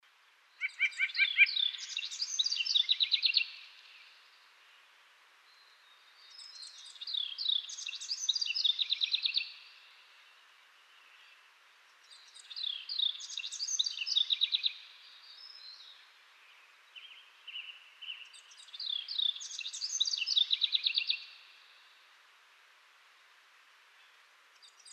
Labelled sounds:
White-breasted Nuthatch (Sitta carolinensis)
- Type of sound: song
- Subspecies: nelsoni
- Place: Cave Creek Canyon, Middle Fork, Chiricahua Mountains, Cochise County, Arizona, United States
- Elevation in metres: 1600
- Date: 2015-05-06 07:03